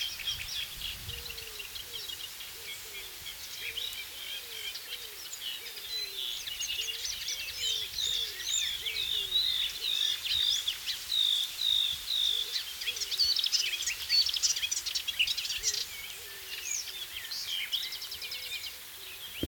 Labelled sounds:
Melodious Warbler (Hippolais polyglotta)
- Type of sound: song